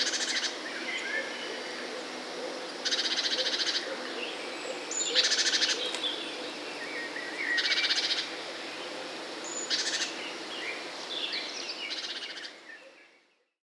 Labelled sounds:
Eurasian Blue Tit (Cyanistes caeruleus)
- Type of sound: call